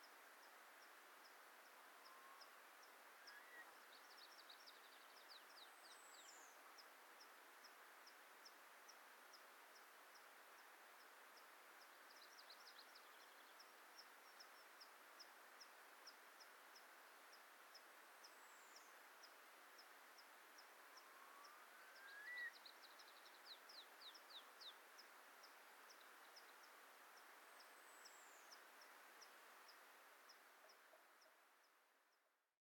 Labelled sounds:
Himalayan Snowcock (Tetraogallus himalayensis)
- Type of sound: call, song
- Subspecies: sewerzowi
- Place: Tian Shan Observatory, Karasay District, Almaty Province, Kazakhstan
- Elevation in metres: 2700
- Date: 2023-06-12 07:30